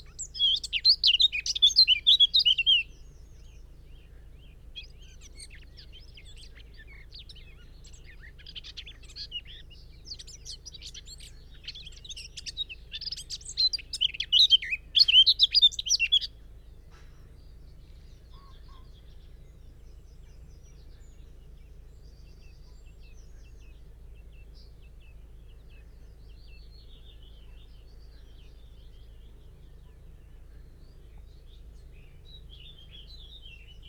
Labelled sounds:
Eurasian Blackcap (Sylvia atricapilla)